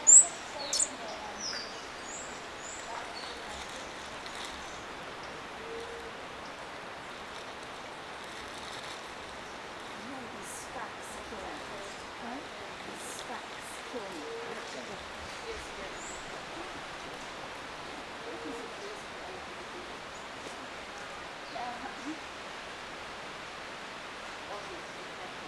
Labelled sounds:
Scaly-breasted Hummingbird (Phaeochroa cuvierii)
- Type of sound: song